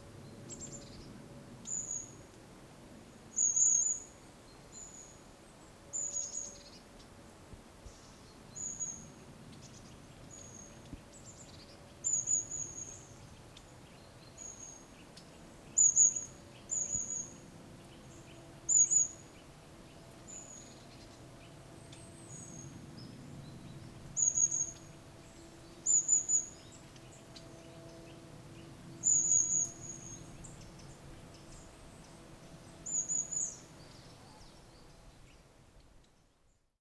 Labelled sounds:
Long-tailed Tit (Aegithalos caudatus)
- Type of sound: call